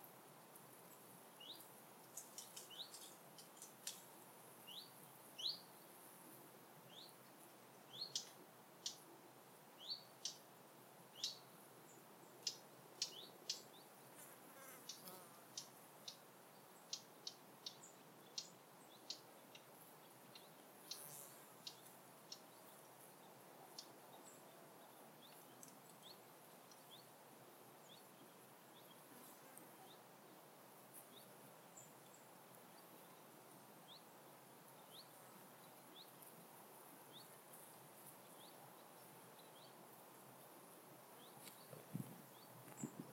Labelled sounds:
Common Chiffchaff (Phylloscopus collybita)
- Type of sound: call